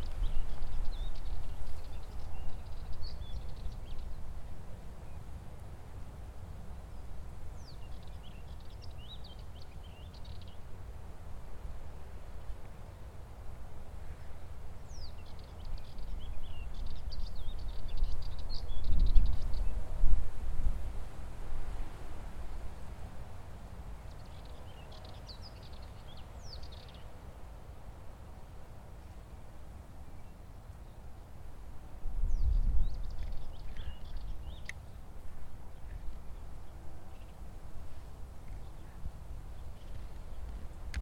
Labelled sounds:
Sardinian Warbler (Curruca melanocephala)
- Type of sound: song